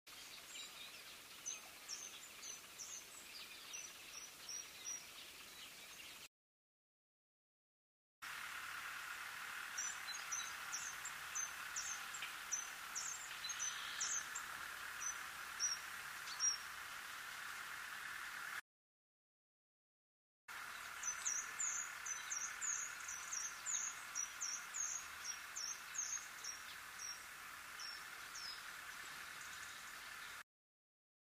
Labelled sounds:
Short-toed Treecreeper (Certhia brachydactyla)
- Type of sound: call
- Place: arroyo algarbe, hinojos, huelva, andalucía, Spain
- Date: 2015-12-02
- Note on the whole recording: Varias secuencias de reclamos del pájaro obtenidas en aproximadamente hora y media, presumiblemente siempre el mismo pues tenía una inflexión al final de las series de llamadas y además siempre sonaba aproximadamente por la misma zona. El ecosistema consiste en un cauce de un arroyo seco rodeado por un mosaico de ecosistemas muy diversos. Gran parte de la vegetación riparia ha sido eliminada por los agricultores pero todavía existena lgunas zonas con enormes álamos, tarays y carrizo. Más allá una mezcla de eriales, pinares, bosques de quercíneas, viñedos y alguna granja. Fruto de la sobreexplotación agraria los acuíferos están agotados por lo cual el arroyo madre actualmente va seco, pero ahy un pequeño cauce que sí lleva algo del preciado líquido y que está densamente rodeado de zarzas, álamos, etc. Ahí oculté una de mis grabadoras para rcoger el sonido de cualquier pájaro que pasara por allí